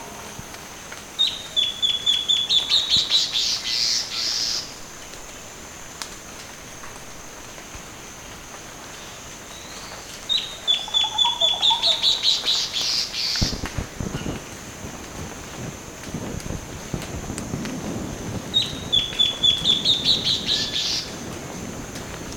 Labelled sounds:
Guianan Warbling Antbird (Hypocnemis cantator)
- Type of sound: song
- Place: Guianan-Cock-of-the-Rock Lek Trail, Guyana
- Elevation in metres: 90
- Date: 2015-02-01 07:00